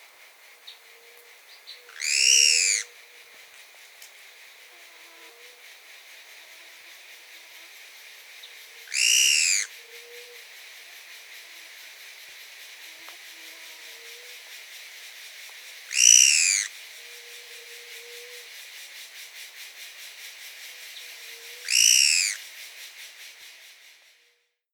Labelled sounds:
Pale-eyed Pygmy Tyrant (Atalotriccus pilaris)
- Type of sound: song
- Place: Mana Dulce, Cundinamarca, Colombia
- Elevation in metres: 380
- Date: 2020-03-05 17:00